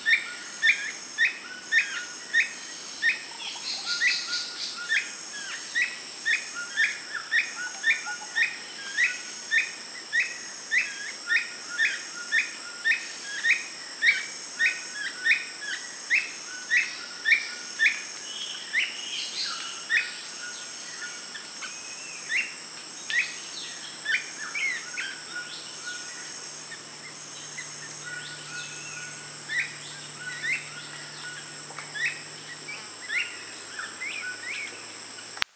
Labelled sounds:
Cinereous Antshrike (Thamnomanes caesius)
- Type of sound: call